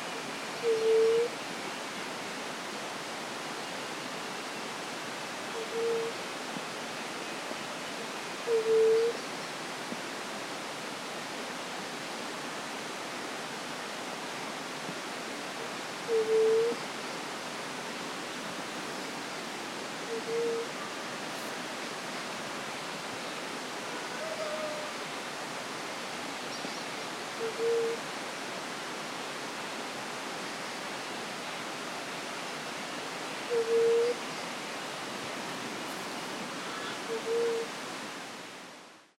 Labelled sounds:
White-tipped Dove (Leptotila verreauxi)